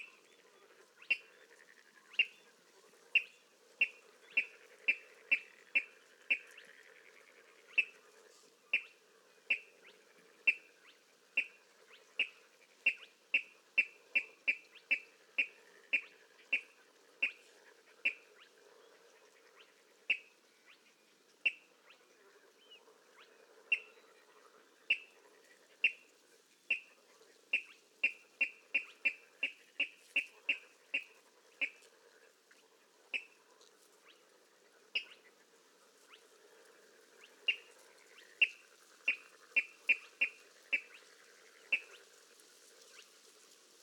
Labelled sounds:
Water Rail (Rallus aquaticus)
- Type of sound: call